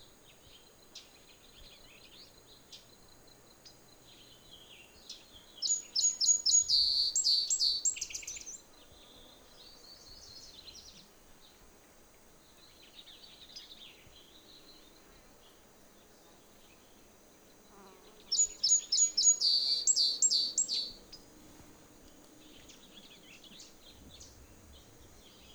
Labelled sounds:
Song Sparrow (Melospiza melodia)
- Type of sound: song